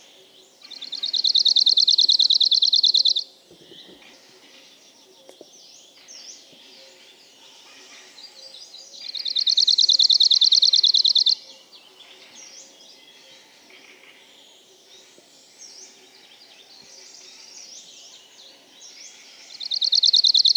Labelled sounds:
Arctic Warbler (Phylloscopus borealis)
- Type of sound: song
- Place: Mirnoye, Turukhansky District, Krasnoyarsk Krai, Russian Federation
- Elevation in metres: 20
- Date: 2017-06-06 06:00